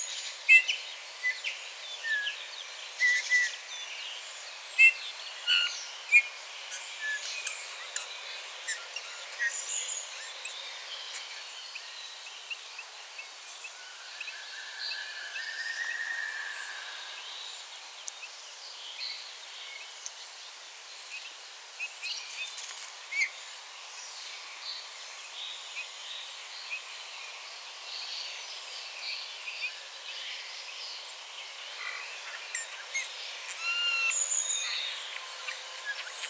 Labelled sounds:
Eurasian Bullfinch (Pyrrhula pyrrhula)